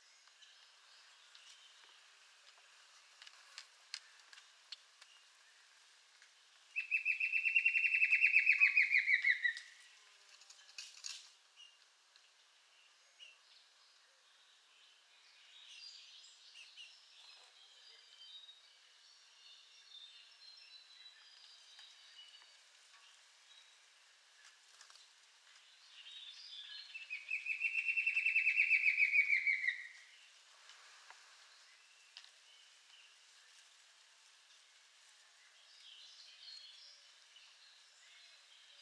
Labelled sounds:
Ivory-billed Woodcreeper (Xiphorhynchus flavigaster)
- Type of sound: song